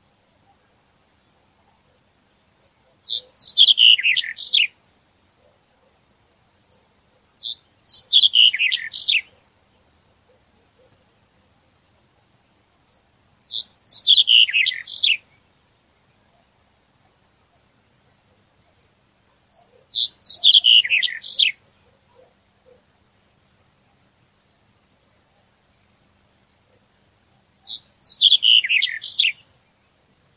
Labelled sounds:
Black-headed Bunting (Emberiza melanocephala)
- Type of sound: song